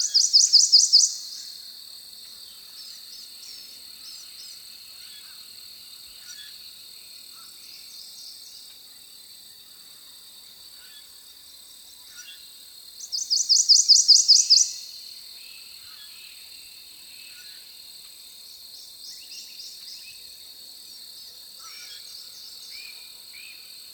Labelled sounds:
Prothonotary Warbler (Protonotaria citrea)
- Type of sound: song